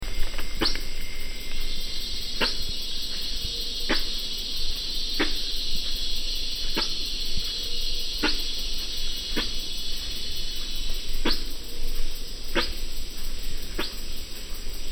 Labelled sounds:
Razor-billed Curassow (Mitu tuberosum)
- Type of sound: call
- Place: Cristalino Jungle Lodge, MT, Brazil
- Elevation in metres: 250
- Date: 2009-08-18 07:10
- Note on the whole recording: call from a presumed female bird on the ground near a singing male